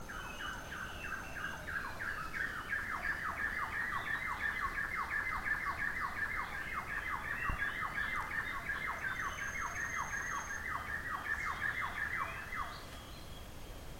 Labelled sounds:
Giant Honeyeater (Gymnomyza brunneirostris)
- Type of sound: song
- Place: Nakobelevu, Fiji
- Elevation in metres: 300
- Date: 2010-09-18